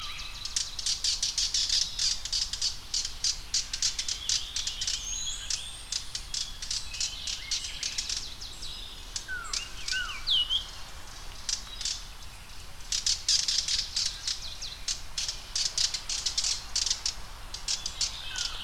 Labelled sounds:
Golden-crowned Warbler (Basileuterus culicivorus)
- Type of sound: call
- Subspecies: culicivorus
- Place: Lagos de Montebello, Chiapas, Mexico
- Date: 2003-04-12 07:30